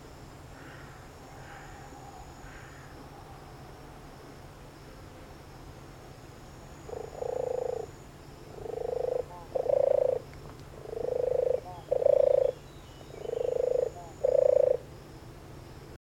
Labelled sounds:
European Turtle Dove (Streptopelia turtur)
- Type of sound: song